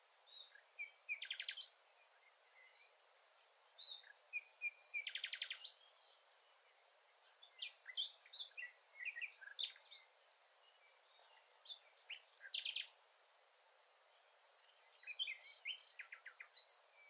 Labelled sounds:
Common Nightingale (Luscinia megarhynchos)
- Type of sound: song
- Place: Sémalens, Tarn, Occitanie, France
- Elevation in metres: 160
- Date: 2019-04-21 20:40